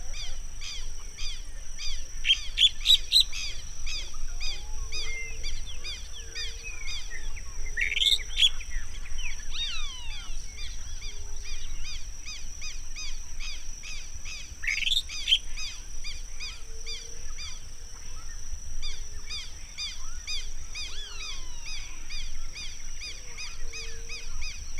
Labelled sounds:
Chalk-browed Mockingbird (Mimus saturninus)
- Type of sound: song
- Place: Barba Azul Nature Reserve, Beni, Bolivia
- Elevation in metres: 160
- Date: 2015-07-20 07:35